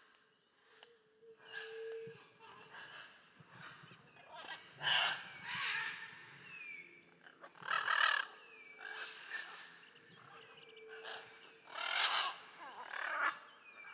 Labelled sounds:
Military Macaw (Ara militaris)
- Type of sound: call